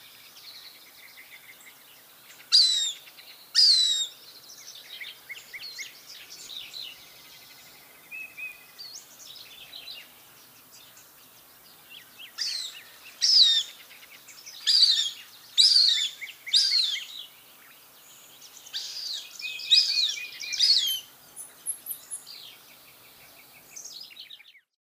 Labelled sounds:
Cooper's Hawk (Accipiter cooperii)
- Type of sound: call